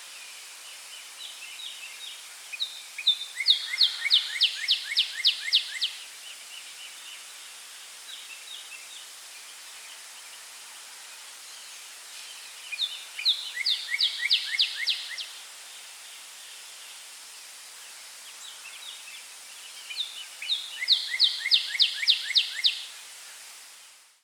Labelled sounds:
Northern Cardinal (Cardinalis cardinalis)
- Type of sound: song